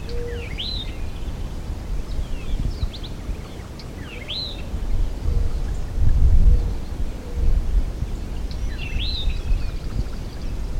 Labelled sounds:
White-eyed Vireo (Vireo griseus)
- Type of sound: song